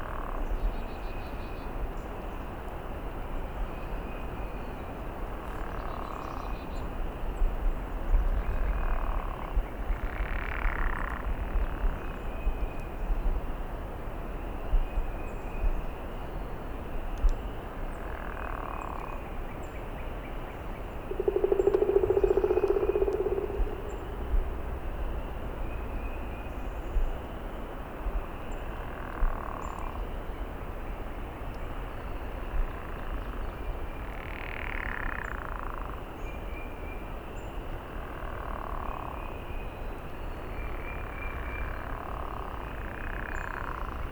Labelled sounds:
Pickerel Frog (Lithobates palustris)
- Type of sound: advertisement call
- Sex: male
- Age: adult
- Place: GWNF, Bealer's Ferry Pond, Page County, Virginia, United States
- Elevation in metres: 200
- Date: 2024-03-28 11:26